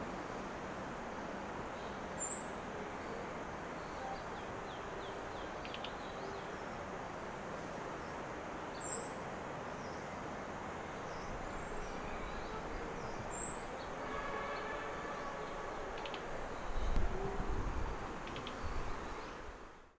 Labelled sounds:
Mugimaki Flycatcher (Ficedula mugimaki)
- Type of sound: call